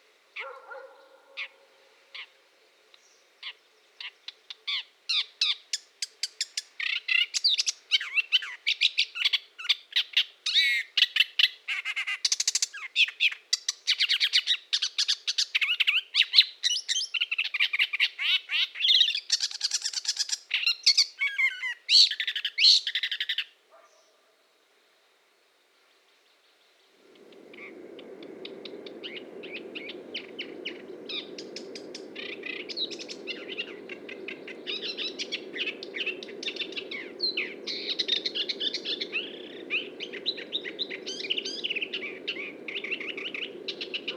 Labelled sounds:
Thick-billed Warbler (Arundinax aedon)
- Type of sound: song